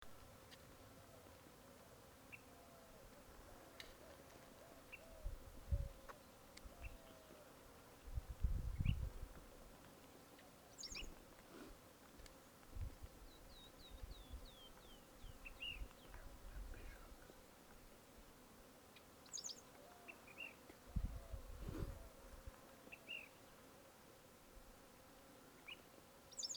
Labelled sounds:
Five-striped Sparrow (Amphispizopsis quinquestriata)
- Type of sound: song
- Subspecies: septentrionalis
- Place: Chino Canyon, Santa Cruz County, Arizona, United States
- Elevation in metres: 1100
- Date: 2016-04-27 09:15
- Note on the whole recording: Habitat was arid scrub near some rock outcroppings on the east side of the dirt road. Song clauses begin at 0:10. The last 20 seconds of the recording has human voiceover